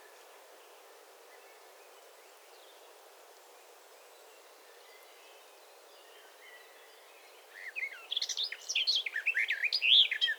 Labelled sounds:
Garden Warbler (Sylvia borin)
- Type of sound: song